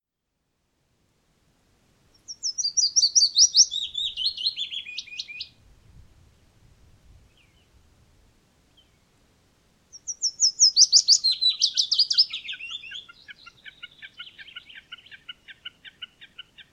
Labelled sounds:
Willow Warbler (Phylloscopus trochilus)
- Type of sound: song
- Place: Hössjö, Umeå, Västerbottens län, Sweden
- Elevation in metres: 80
- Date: 2020-05-22 19:30